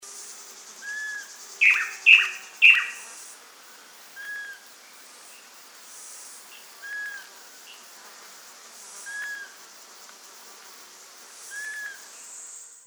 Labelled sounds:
Swainson's Flycatcher (Myiarchus swainsoni)
- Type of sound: call
- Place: Conceicao do Castelo. Fazenda Pindobas IV, Brazil
- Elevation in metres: 1200
- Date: 2001-01-27 15:13
- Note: Montane forest edge. This is Call A in our DVD-ROM 'Birds of Brazil'